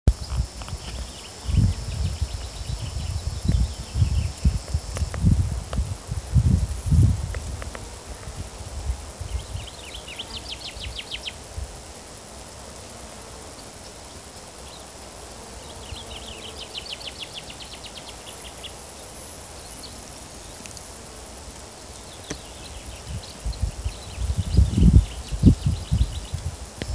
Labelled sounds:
Common Chaffinch (Fringilla coelebs)
- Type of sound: song
- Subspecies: bakeri
- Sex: male
- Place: Gran Canaria (near Tejeda), Las Palmas, Canarias, Spain
- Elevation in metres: 1600
- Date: 2019-05-27 17:00
- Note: Recording not modified. Bird was singing in a pine tree. Fringilla polatzeki in the background